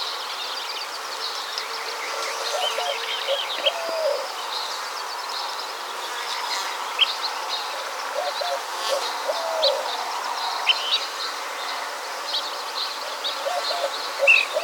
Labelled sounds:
White-winged Dove (Zenaida asiatica)
- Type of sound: song